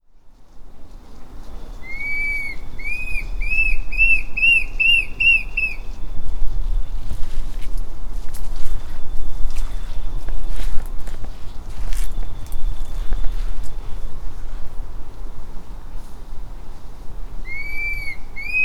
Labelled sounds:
Tufted Antshrike (Mackenziaena severa)
- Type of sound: song
- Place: Iguazú, Misiónes, Argentina
- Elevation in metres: 260
- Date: 2015-07-24 11:00